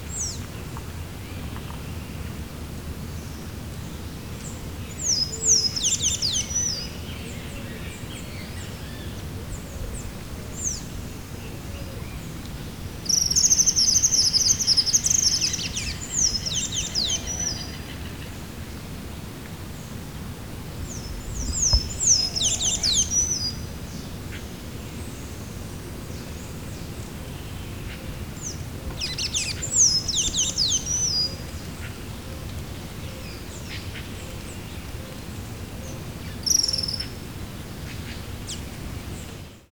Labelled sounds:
White-throated Kingbird (Tyrannus albogularis)